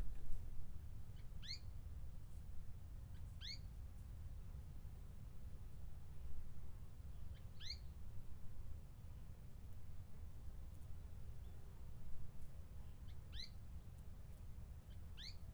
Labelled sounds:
Azara's Spinetail (Synallaxis azarae)
- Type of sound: flight call, song
- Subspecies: azarae
- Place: bosque comuna Tola Chica, cerro Ilaló, prov. Pichincha, Ecuador
- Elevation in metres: 3100
- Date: 2016-11-25 08:30